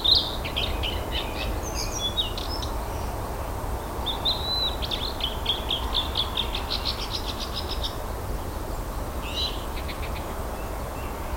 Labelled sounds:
Asian Brown Flycatcher (Muscicapa dauurica)
- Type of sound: song